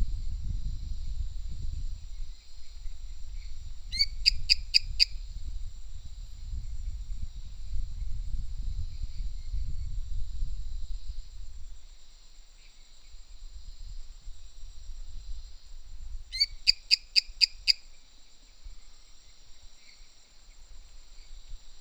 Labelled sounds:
Lesser Treefrog (Dendropsophus minutus)
- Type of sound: advertisement call